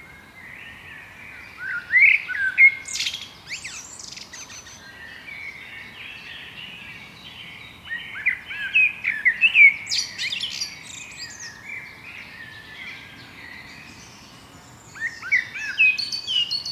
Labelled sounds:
Common Blackbird (Turdus merula)
- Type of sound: song